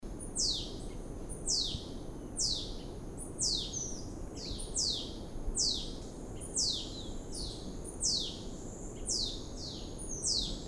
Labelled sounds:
Fulvous Shrike-Tanager (Lanio fulvus)
- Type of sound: song
- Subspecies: peruvianus
- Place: Nuevo Mundo, Resguardo Indígena Jardín de la Sierra, Orito, Putumayo, Colombia
- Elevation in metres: 1100
- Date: 2016-05-23 17:30